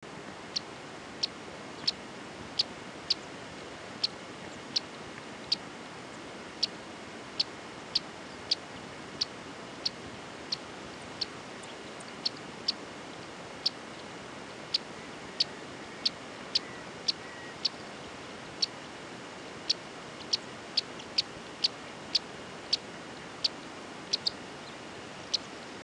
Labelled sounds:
Plain-breasted Earthcreeper (Upucerthia jelskii)
- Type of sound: call
- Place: Cancahuani, en Capacmarca, Chumbivilcas - Cusco, Peru
- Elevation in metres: 4400
- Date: 2008-12-12 06:00